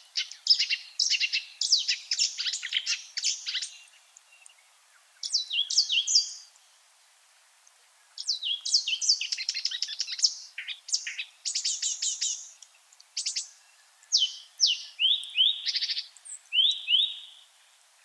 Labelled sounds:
Marsh Warbler (Acrocephalus palustris)
- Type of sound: song